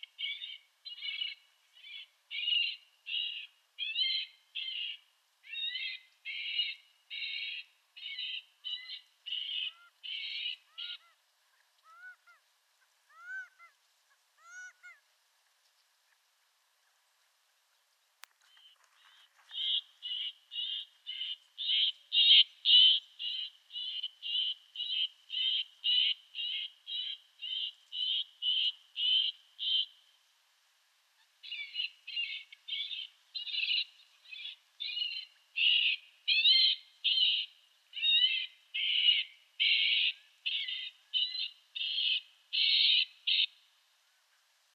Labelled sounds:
Loggerhead Shrike (Lanius ludovicianus)